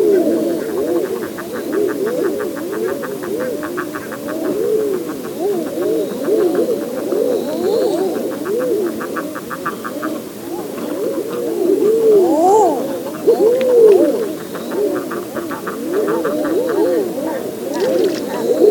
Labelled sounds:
Common Eider (Somateria mollissima)
- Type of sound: call